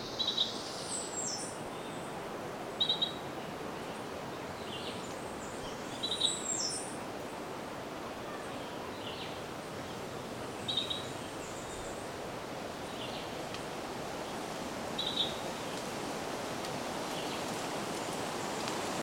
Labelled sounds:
Antillean Euphonia (Chlorophonia musica)
- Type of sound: call